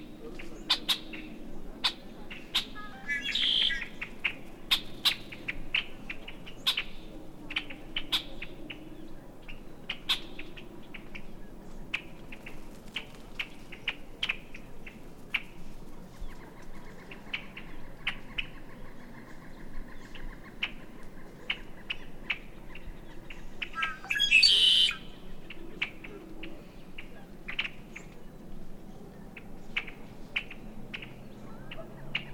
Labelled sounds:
Red-winged Blackbird (Agelaius phoeniceus)